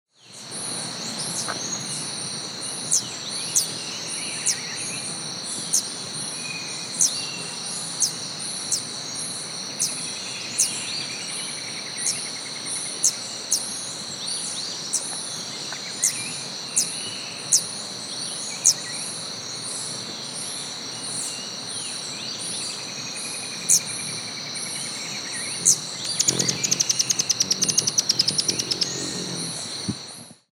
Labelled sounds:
Copper-rumped Hummingbird (Saucerottia tobaci)
- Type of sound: song
- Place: Asa Wright Nature Centre, Trinidad & Tobago
- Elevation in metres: 280
- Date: 2019-02-19 06:30
- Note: Natural foraging calls and chase call (?) from a bird at Verbena along driveway to lodge